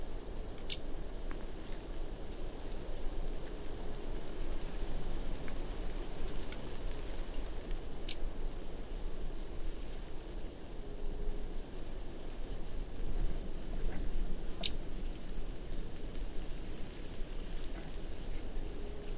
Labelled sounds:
Orange-breasted Bunting (Passerina leclancherii)
- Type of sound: call
- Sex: male
- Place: El Portillo, Magdalena Tequisistlán, Oaxaca, Mexico
- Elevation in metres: 240
- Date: 2016-02-27 14:00